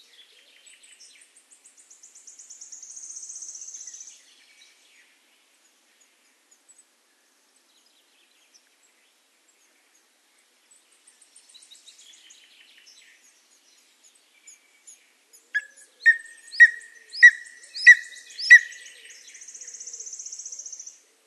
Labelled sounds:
Greater Spotted Eagle (Clanga clanga)
- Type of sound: call